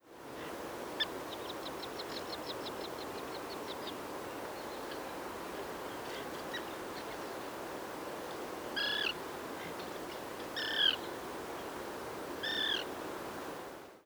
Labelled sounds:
Common Tern (Sterna hirundo)
- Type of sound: flight call
- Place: Aardlapalu, Kastre Rural Municipality, Tartu maakond, Estonia
- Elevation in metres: 30
- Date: 2022-08-08 07:00